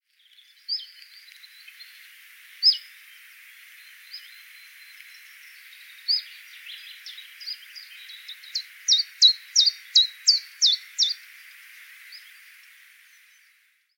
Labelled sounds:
Common Chiffchaff (Phylloscopus collybita)
- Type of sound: call, song
- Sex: male
- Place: Eriskircher Ried FN, Bodenseekreis, Friedrichshafen, Baden-Württemberg, Germany
- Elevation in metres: 400
- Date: 2017-04-20 09:30
- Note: Unusual calls in spring